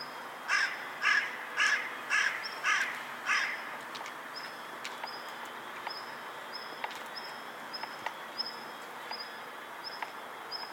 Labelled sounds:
Black Redstart (Phoenicurus ochruros)
- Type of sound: call